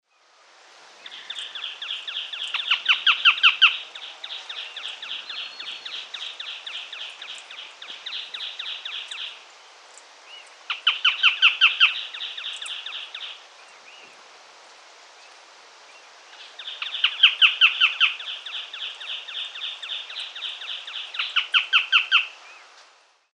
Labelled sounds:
Ochre-flanked Tapaculo (Eugralla paradoxa)
- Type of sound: song
- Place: PN Villarrica, IX Region, Chile
- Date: 2003-02-28